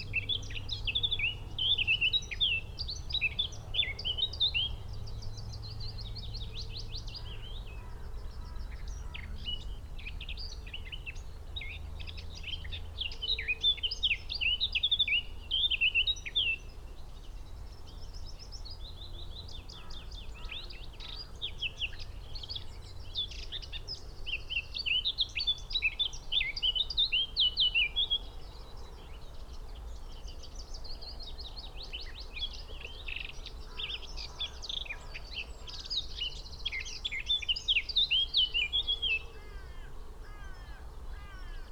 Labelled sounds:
Eurasian Blackcap (Sylvia atricapilla)
- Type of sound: song